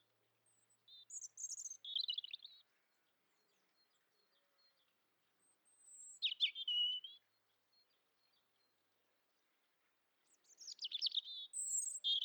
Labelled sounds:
European Robin (Erithacus rubecula)
- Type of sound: song